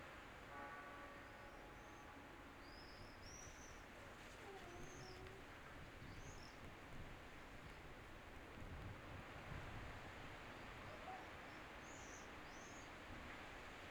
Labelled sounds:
Common Swift (Apus apus)
- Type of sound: flight call
- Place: Minnertsga, Waadhoeke, Friesland, Netherlands
- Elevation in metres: 0
- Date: 2021-07-28 22:00